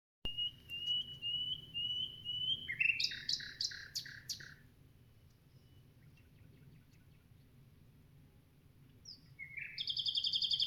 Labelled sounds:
Common Nightingale (Luscinia megarhynchos)
- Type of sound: song
- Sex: male
- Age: adult
- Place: Suffolk Coastal District (near Westleton), Suffolk, England, United Kingdom
- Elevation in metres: 20
- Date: 2023-05-10 23:30
- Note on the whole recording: Male singing on territory